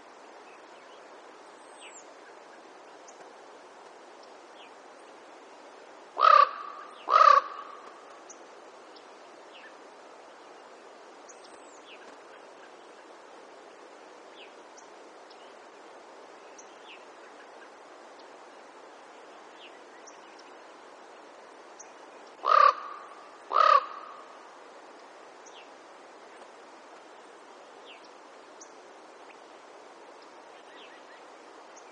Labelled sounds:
Northern Raven (Corvus corax)
- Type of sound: call